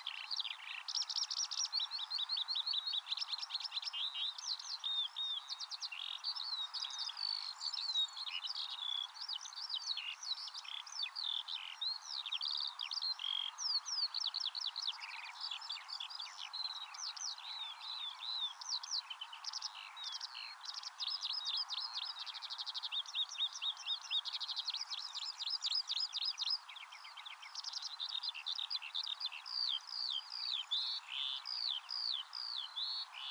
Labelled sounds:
Eurasian Skylark (Alauda arvensis)
- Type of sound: song